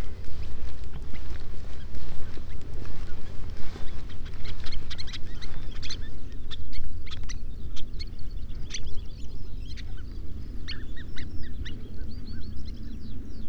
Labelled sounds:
Sanderling (Calidris alba)
- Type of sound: call, flight call
- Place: Tacumshin Lake (East End), County Wexford, Ireland
- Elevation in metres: 0
- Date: 2023-05-27 09:30